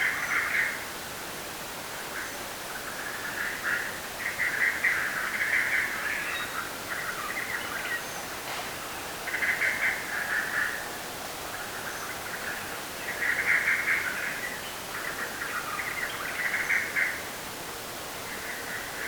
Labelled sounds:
Little Greenbul (Eurillas virens)
- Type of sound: song